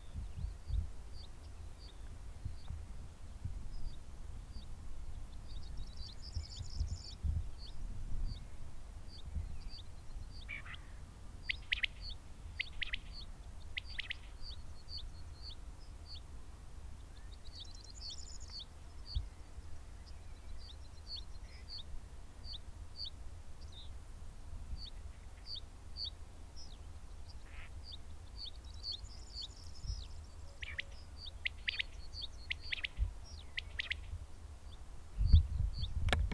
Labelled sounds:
Common Quail (Coturnix coturnix)
- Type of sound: song